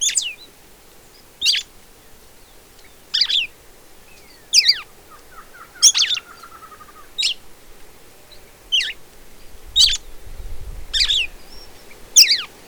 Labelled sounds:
Red-cowled Cardinal (Paroaria dominicana)